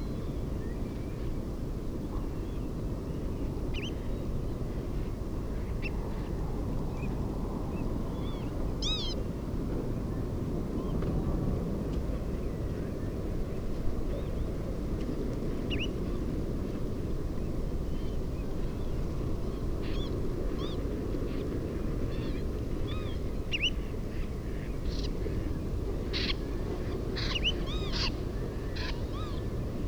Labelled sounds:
Spotted Redshank (Tringa erythropus)
- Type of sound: flight call
- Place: Tacumshin Lake (East End), County Wexford, Ireland
- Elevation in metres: 0
- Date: 2023-01-29 07:00
- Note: Several typical calls of passing bird